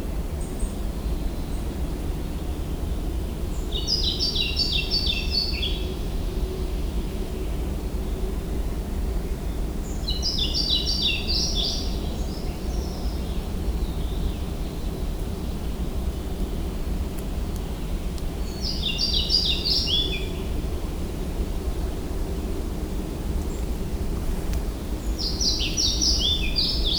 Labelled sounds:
European Pied Flycatcher (Ficedula hypoleuca)
- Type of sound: song